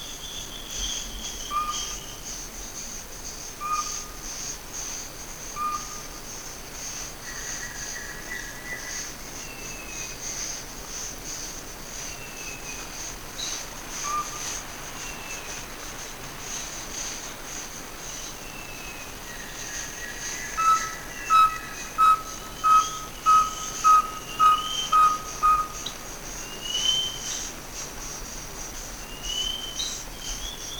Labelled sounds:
Rusty-belted Tapaculo (Liosceles thoracicus)
- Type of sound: call, song
- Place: Madre de Dios; Manu, near Pantiacolla Lodge, Peru
- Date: 2003-10-03
- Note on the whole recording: Previously published on AVoCet as AV10360. Certainty: 100%. ID determined by: not specifically indicated; recordist normally sees birds recorded and indicates if any question; matches XC cuts. Response to playback. GPS: xeno-canto. harsh notes and subsequent ones are in response to playback of the first set